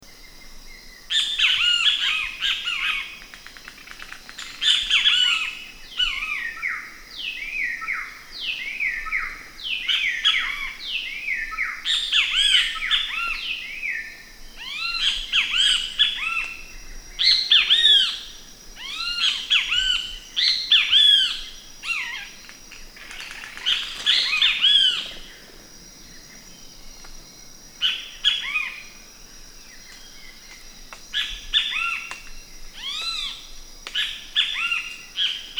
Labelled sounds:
Great Kiskadee (Pitangus sulphuratus)
- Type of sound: canto
- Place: RPPN Estação Veracel, Porto Seguro-BA, Bahia, Brazil
- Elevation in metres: 80
- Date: 2016-09-14 06:35